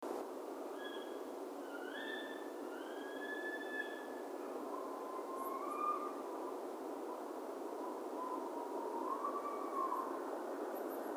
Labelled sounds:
Tawny Owl (Strix aluco)
- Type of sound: call
- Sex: female
- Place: Augsburg, Hugenotten Weg -7brusta.nihol, Germany
- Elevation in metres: 500
- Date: 2016-07-10 03:00